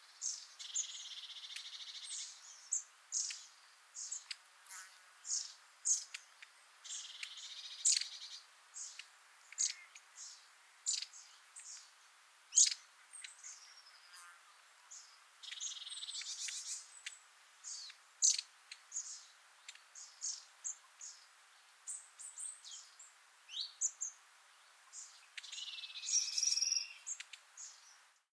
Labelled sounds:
Long-tailed Tit (Aegithalos caudatus)
- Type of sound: call